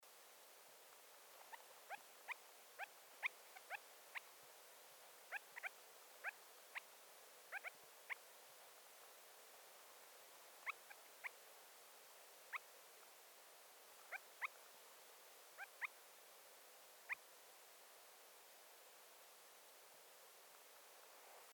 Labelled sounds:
Cream-colored Courser (Cursorius cursor)
- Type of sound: flight call
- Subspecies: cursor
- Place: Hegra, AlUla, Al Madinah Province, Saudi Arabia
- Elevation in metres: 950
- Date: 2021-12-12 09:40
- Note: Several birds calling in flight